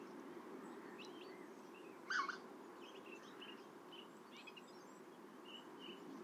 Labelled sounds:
Greater White-fronted Goose (Anser albifrons)
- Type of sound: flight call
- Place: Ballymoney, Wexford, County Wexford, Ireland
- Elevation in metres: 40
- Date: 2022-11-29 08:30
- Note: Two individuals migrating south